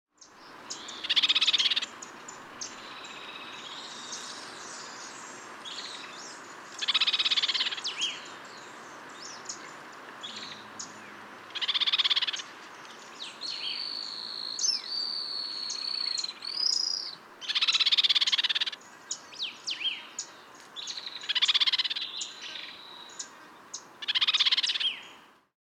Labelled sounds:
Suiriri Flycatcher (Suiriri suiriri)